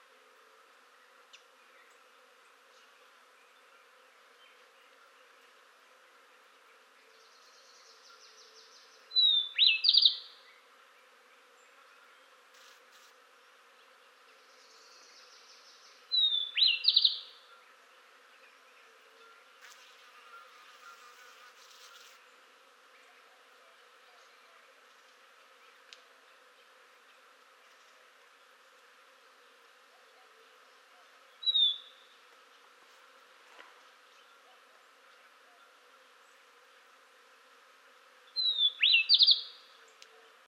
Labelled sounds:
Happy Wren (Pheugopedius felix)
- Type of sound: song